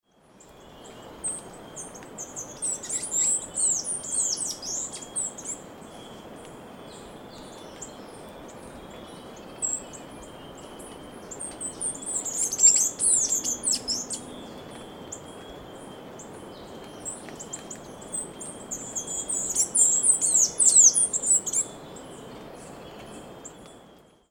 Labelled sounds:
Black-capped Hemispingus (Kleinothraupis atropileus)
- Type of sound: call
- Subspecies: atropileus
- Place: Napo: upper Cordillera de los Huacamayos, Ecuador
- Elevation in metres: 2200